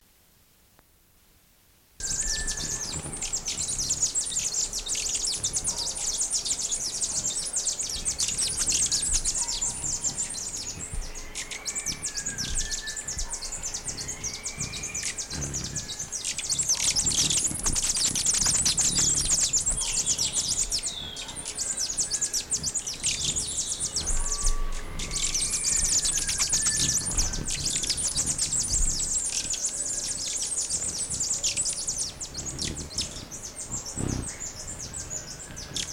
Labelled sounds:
Tyrian Metaltail (Metallura tyrianthina)
- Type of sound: call, song
- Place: La Colorada, Arcabuco, Boyacá, Colombia
- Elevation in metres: 2720